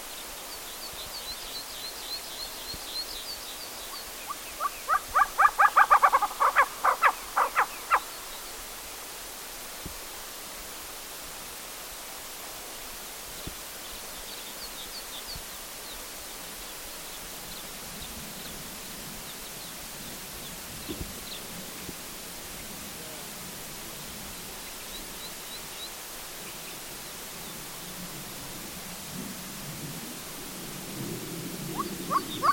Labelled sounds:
Tibetan Snowcock (Tetraogallus tibetanus)
- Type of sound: song